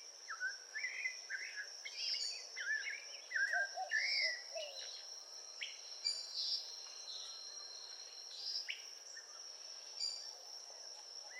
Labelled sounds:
Rufous-backed Thrush (Turdus rufopalliatus)
- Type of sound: song